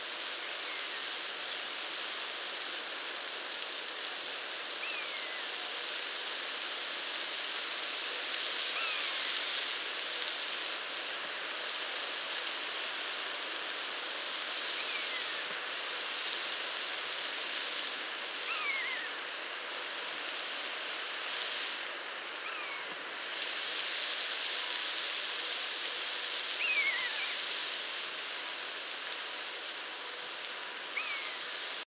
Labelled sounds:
Common Buzzard (Buteo buteo)
- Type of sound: call